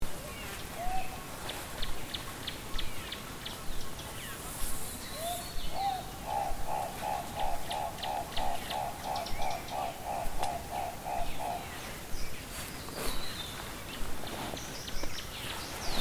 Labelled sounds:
Guinea Turaco (Tauraco persa)
- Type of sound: song
- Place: Mbam et Djerem National Park, main forest transect, ecotone savanna-forest, Cameroon
- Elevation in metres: 800
- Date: 2019-03-06 08:00
- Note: same males as XC468031. But 5 minutes later